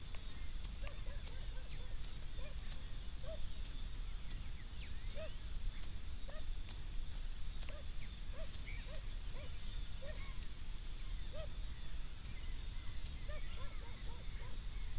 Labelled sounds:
Botteri's Sparrow (Peucaea botterii)
- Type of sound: call
- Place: Las Choapas, Vera Cruz, Mexico
- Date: 2003-04-06 17:30
- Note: ID certainty 100%. (Archiv. tape 161 side B track 30 seq. A)